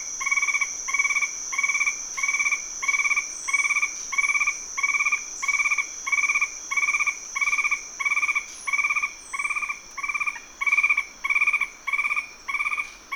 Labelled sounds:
Tatama Tapaculo (Scytalopus alvarezlopezi)
- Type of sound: song